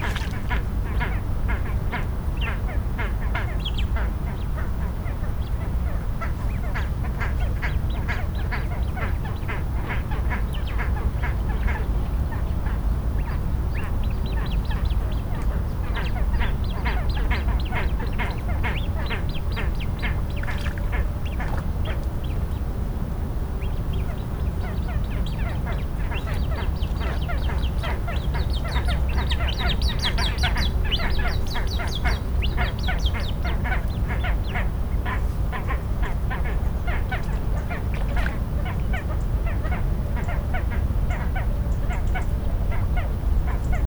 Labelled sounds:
Great Crested Grebe (Podiceps cristatus)